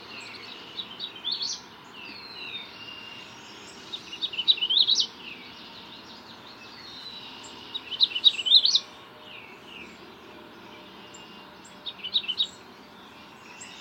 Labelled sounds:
Magnolia Warbler (Setophaga magnolia)
- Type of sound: song
- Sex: male
- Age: adult
- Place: Mine Falls, Nashua, Hillsborough County, New Hampshire, United States
- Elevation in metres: 50
- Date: 2021-05-15 05:30